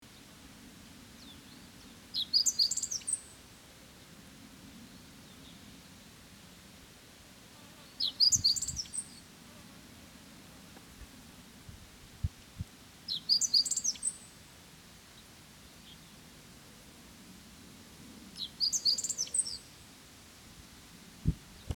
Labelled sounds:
Meadow Bunting (Emberiza cioides)
- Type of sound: song
- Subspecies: weigoldi
- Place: Jinshitan, Dalian, Liaoning, China
- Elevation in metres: 10
- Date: 2015-06-20 16:00